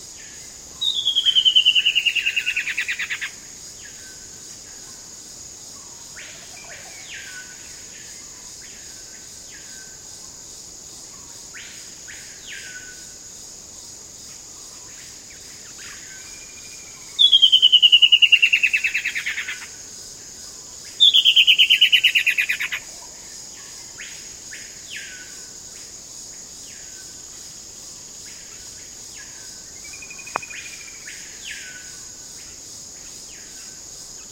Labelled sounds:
White-bellied Antbird (Myrmeciza longipes)
- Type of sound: song
- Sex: female, male
- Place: Corredeiras do Bem Querer, Roraima, Brazil
- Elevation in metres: 80
- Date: 2013-01-21 07:30
- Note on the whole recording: A couple